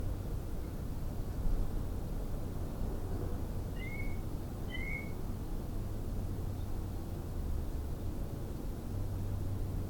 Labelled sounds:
Little Grebe (Tachybaptus ruficollis)
- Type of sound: nocturnal flight call
- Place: Kortrijk, West-Vlaanderen, Vlaanderen, Belgium
- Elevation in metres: 20
- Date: 2020-04-08 23:30